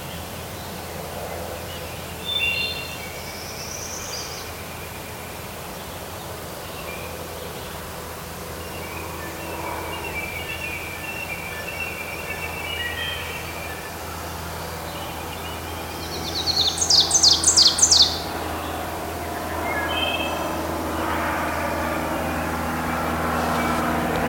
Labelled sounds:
Ovenbird (Seiurus aurocapilla)
- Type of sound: song